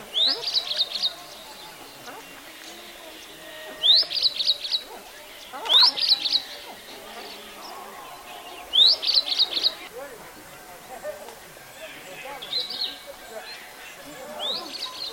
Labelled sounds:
Streaked Rosefinch (Carpodacus rubicilloides)
- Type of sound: song
- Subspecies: lucifer
- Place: Lhasa, Xizang (Tibet), China
- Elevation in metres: 4600
- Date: 2014-07-14 11:00